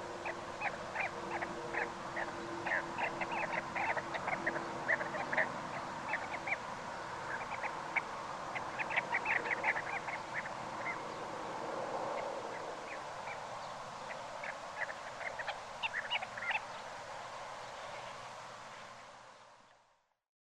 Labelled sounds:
Chestnut-bellied Sandgrouse (Pterocles exustus)
- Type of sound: flight call